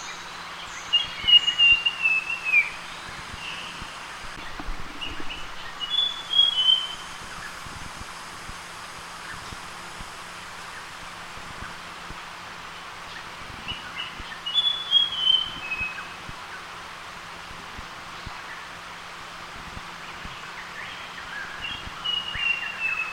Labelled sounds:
Northern Fantail (Rhipidura rufiventris)